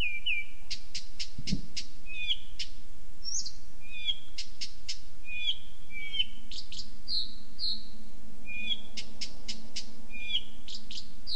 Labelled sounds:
Blyth's Reed Warbler (Acrocephalus dumetorum)
- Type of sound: song